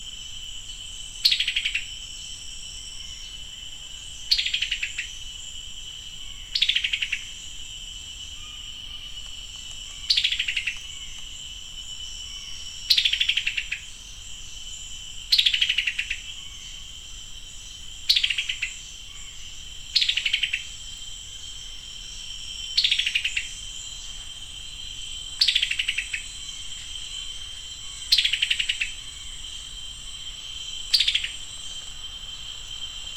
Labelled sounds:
Summer Tanager (Piranga rubra)